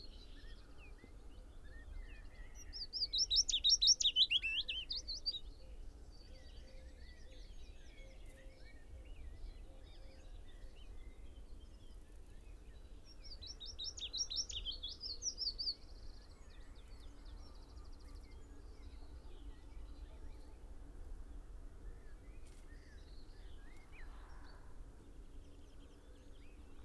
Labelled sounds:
Willow Warbler (Phylloscopus trochilus)
- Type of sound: song
- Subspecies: trochilus
- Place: Ryedale District, (near Helperthorpe), North Yorkshire, England, United Kingdom
- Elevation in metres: 80
- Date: 2019-05-06 07:09